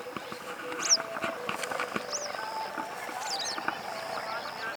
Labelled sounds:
Western Yellow Wagtail (Motacilla flava)
- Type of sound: flight call
- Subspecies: beema
- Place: Atoon Kalan, Sawai Madhopur, Rajasthan, India
- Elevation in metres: 260
- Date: 2019-11-14 10:30